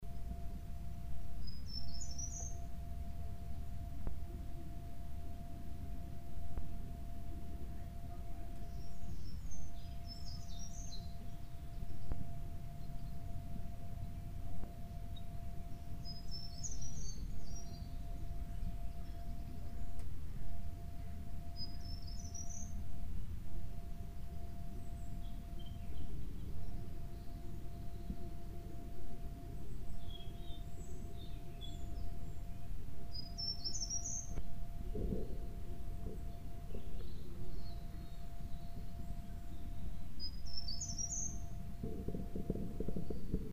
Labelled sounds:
Short-toed Treecreeper (Certhia brachydactyla)
- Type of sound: call, song
- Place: Sant'Anna d'Alfaedo, Verona, Veneto, Italy
- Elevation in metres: 600
- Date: 2015-03-20 15:00